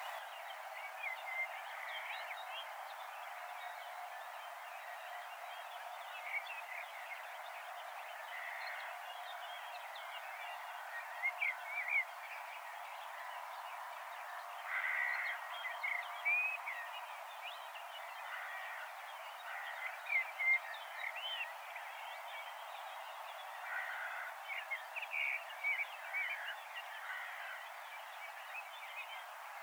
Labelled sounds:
Common Blackbird (Turdus merula)
- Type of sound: song
- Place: Augsburg, Siebenbrunn, Siebenbrunner Wiese, Germany
- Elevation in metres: 500
- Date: 2016-07-07 05:00